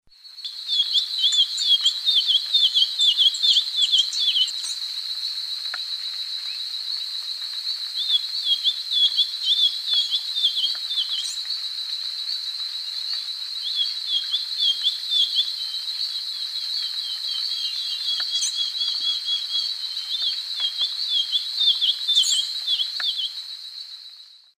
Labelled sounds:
Olive-crowned Yellowthroat (Geothlypis semiflava)
- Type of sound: duet
- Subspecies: semiflava
- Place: El Oro: upper Buenaventura reserve, Ecuador
- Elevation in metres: 950